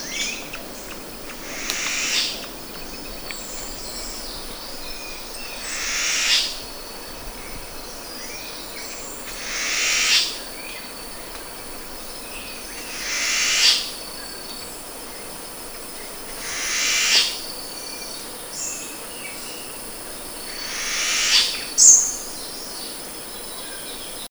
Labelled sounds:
Chestnut-bellied Monarch (Monarcha castaneiventris)
- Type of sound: call